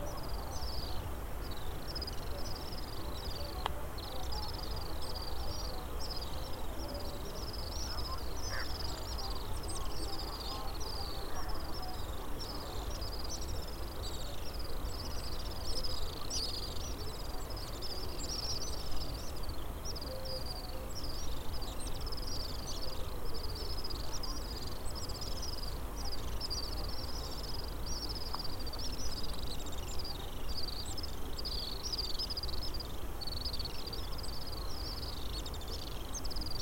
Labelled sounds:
Little Swift (Apus affinis)
- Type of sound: song
- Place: Kitwe Tailings Dam, Kitwe, Copperbelt, Zambia
- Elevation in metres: 1200
- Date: 2013-10-31 17:30
- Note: a group of about fifty above my head